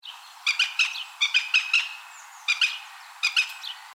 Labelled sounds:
Northern Goshawk (Accipiter gentilis)
- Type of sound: call
- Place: Berlin, Berlin, Germany
- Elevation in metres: 30
- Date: 2013-03-13 11:30
- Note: This file has been filtered for street noise. The hawk was perched high in an oak tree near a path in the Tiergarten. It was eating another bird that it had caught (perhaps a pigeon?) and occasionally exchanging calls with another hawk nearby. Feathers from its prey were falling to the ground. The day was sunny and very cold, with snow on the ground